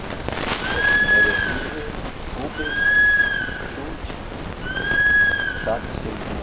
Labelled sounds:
Long-billed Woodcreeper (Nasica longirostris)
- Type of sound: song
- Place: Anavilhanas Archipelago, Amazonas, Brazil
- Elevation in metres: 10
- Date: 2016-05-14 11:00